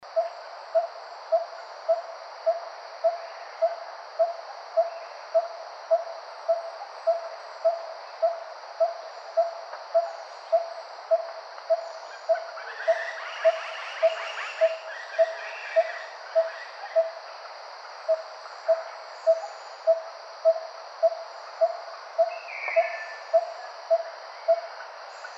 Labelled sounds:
Coppersmith Barbet (Psilopogon haemacephalus)
- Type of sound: song
- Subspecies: cebuensis
- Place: Nug-As Forest, Alcoy, Cebu, Central Visayas, Philippines
- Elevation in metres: 750
- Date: 2020-03-03 08:23